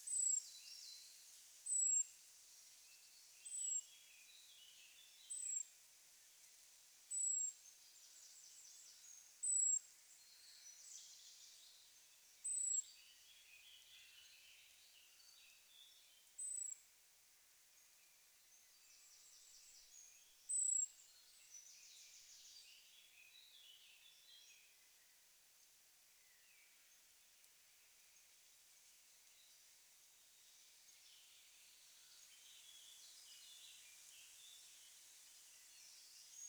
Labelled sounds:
Eurasian Treecreeper (Certhia familiaris)
- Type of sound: call